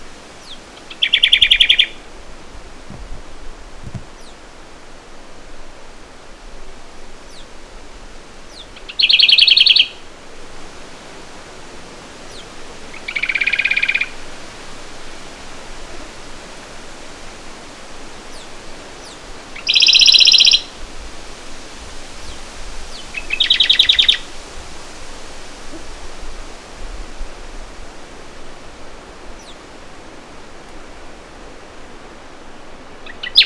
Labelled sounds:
Radde's Warbler (Phylloscopus schwarzi)
- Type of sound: song